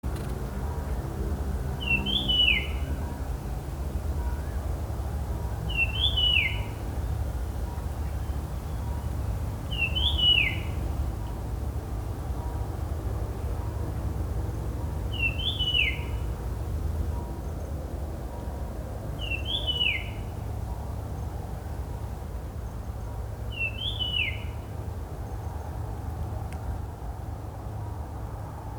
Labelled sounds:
Puff-throated Babbler (Pellorneum ruficeps)
- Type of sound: song
- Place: Tambon Hua Hin, Amphoe Hua Hin, Chang Wat Prachuap Khiri Khan, Thailand
- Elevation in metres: 10
- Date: 2016-01-29 10:00